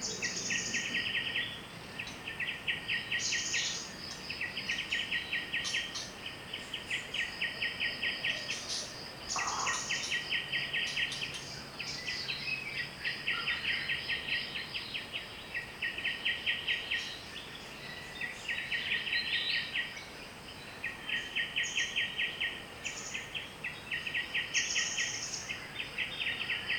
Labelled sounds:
Pin-striped Tit-Babbler (Mixornis gularis)
- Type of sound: song